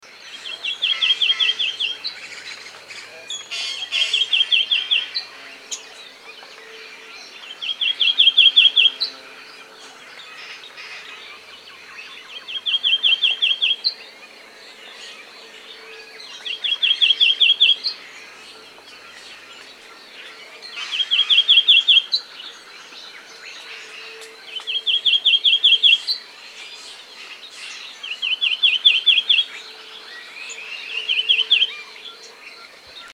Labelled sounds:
Golden Vireo (Vireo hypochryseus)
- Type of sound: song
- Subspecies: hypochryseus
- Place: Tecuitata (pueblo), San Blas, Nayarit, Mexico
- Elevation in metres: 240
- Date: 2015-04-09 07:25